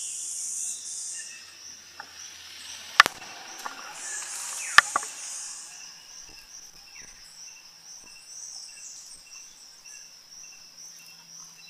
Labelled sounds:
Orange-billed Sparrow (Arremon aurantiirostris)
- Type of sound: song